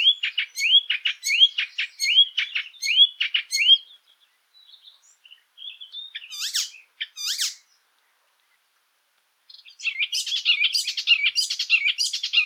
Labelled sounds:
Icterine Warbler (Hippolais icterina)
- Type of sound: song